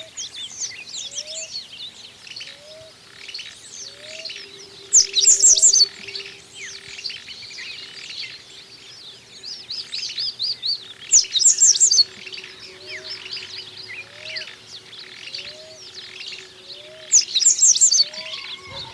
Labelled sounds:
Black-faced Grassquit (Melanospiza bicolor)